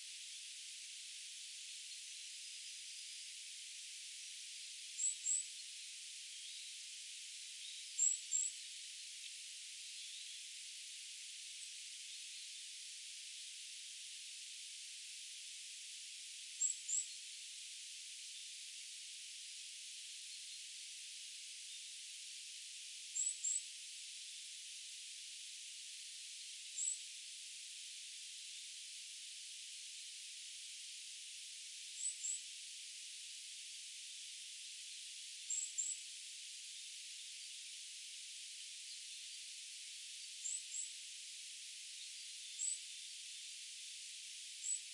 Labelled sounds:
Goldcrest (Regulus regulus)
- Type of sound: call